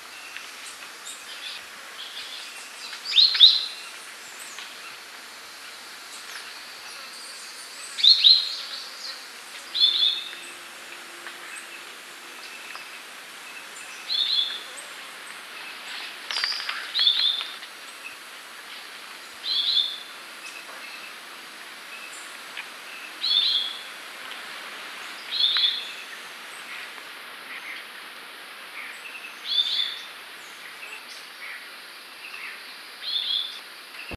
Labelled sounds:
Violaceous Euphonia (Euphonia violacea)
- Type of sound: call